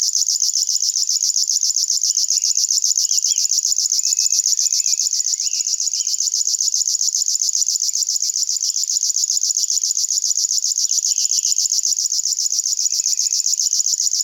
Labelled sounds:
River Warbler (Locustella fluviatilis)
- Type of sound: song